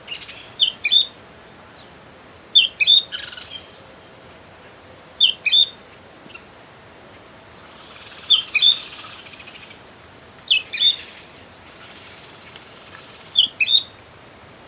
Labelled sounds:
Sooty-fronted Spinetail (Synallaxis frontalis)
- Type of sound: song
- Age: adult
- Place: Setor Samambaia, mata seca, perto da UFG-Agronomia, Goiânia-Goiás, Brazil
- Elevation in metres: 750
- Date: 2022-01-24 7:42